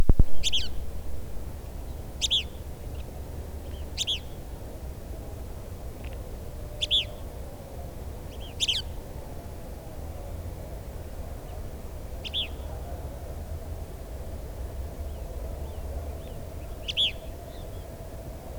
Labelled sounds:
Cassin's Kingbird (Tyrannus vociferans)
- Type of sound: call
- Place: Mexico City, Federal District, laguna de San Gregorio Atpulco, Mexico
- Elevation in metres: 2200
- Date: 2020-12-14 07:00